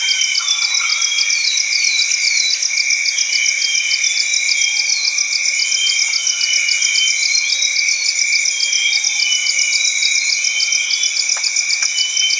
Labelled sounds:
Forest Robin (Stiphrornis erythrothorax)
- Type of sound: song